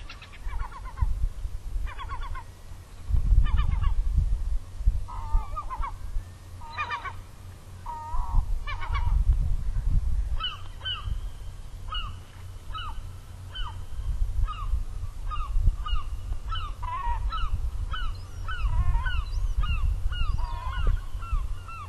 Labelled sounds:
Glaucous-winged Gull (Larus glaucescens)
- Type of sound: call